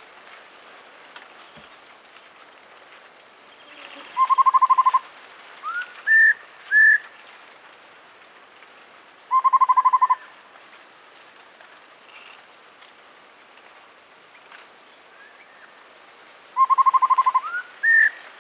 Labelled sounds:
White-browed Scimitar Babbler (Pomatorhinus schisticeps)